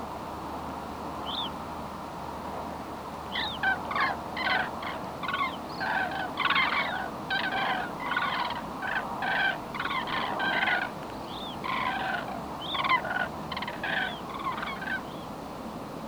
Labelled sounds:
Common Crane (Grus grus)
- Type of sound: nocturnal flight call
- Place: Site de suivi de la migration des rapaces du défilé de l'Écluse (near Chevrier), Haute-Savoie, Auvergne-Rhône-Alpes, France
- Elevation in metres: 420
- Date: 2023-11-07 03:29